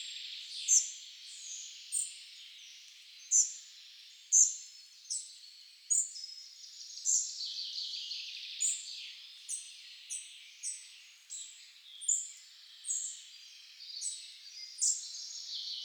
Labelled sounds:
Spotted Flycatcher (Muscicapa striata)
- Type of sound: call
- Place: Arrondissement de Montbard (near Chassey), Côte-d'Or, Bourgogne-Franche-Comté, France
- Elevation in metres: 340
- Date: 2023-05-27 07:30
- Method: in the hand